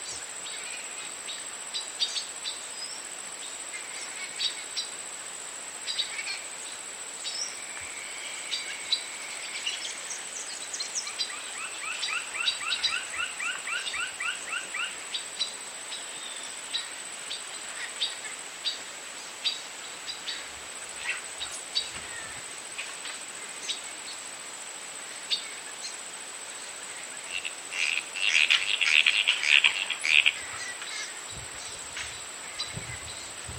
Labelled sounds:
Black-tailed Tityra (Tityra cayana)
- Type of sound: song